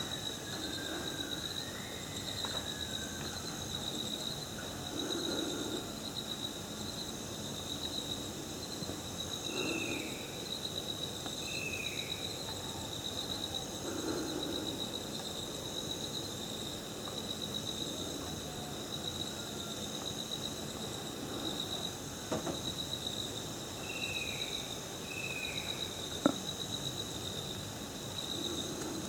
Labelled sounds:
Fan-tailed Cuckoo (Cacomantis flabelliformis)
- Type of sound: call